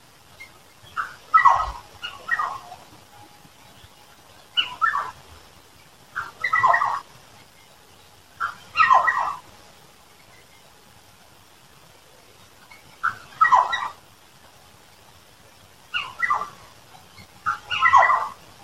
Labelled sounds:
Eurasian Jay (Garrulus glandarius)